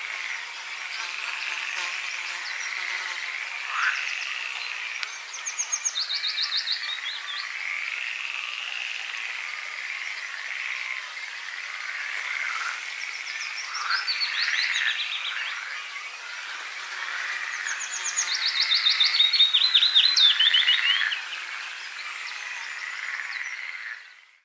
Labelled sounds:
Willow Warbler (Phylloscopus trochilus)
- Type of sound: song